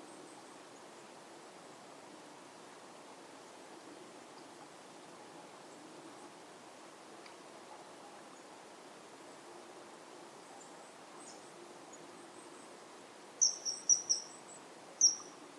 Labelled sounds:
Common Kingfisher (Alcedo atthis)
- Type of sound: flight call